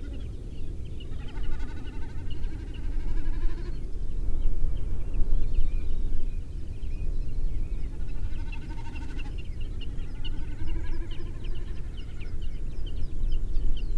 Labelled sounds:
Common Snipe (Gallinago gallinago)